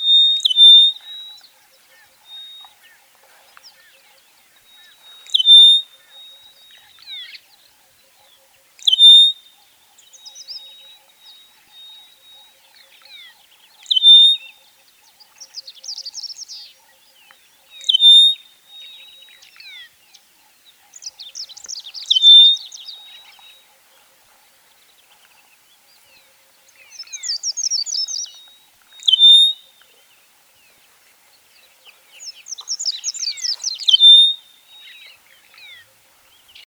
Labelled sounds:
Rosy-patched Bushshrike (Telophorus cruentus)
- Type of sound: song